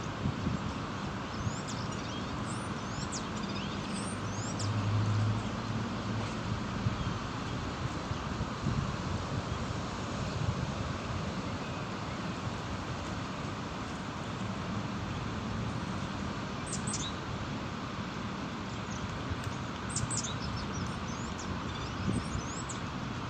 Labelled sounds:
Great Tit (Parus major)